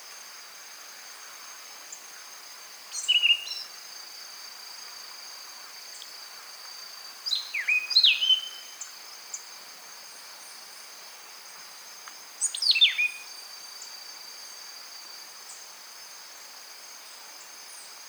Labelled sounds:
Pale-eyed Thrush (Turdus leucops)
- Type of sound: song
- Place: RNA Arrierito Antioqueño, Anorí, Antioquia, Colombia
- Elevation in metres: 1200
- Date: 2017-01-22 17:44
- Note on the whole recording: Presumably same individual featured in XC365698. Habitat: roadside, secondary forest